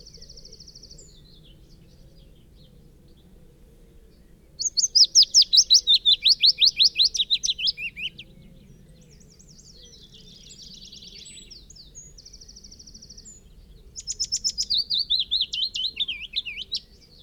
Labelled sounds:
Willow Warbler (Phylloscopus trochilus)
- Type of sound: song